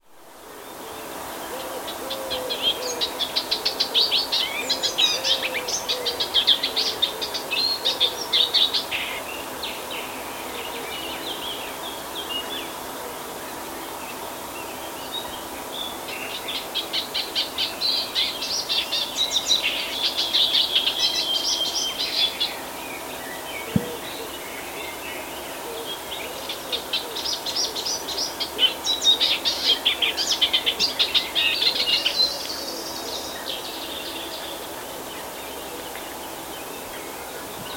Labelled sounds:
Western Olivaceous Warbler (Iduna opaca)
- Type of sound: song
- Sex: male
- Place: Foz do Caia, Portugal
- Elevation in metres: 160
- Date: 2018-06-09 07:30